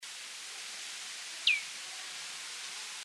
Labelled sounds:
Fire-eyed Diucon (Pyrope pyrope)
- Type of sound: call
- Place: Parque Nacional La Campana, sector Granizo, Olmué, Quillota, Valparaiso, Chile
- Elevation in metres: 400
- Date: 2022-07-08 14:00
- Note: DCB 844-13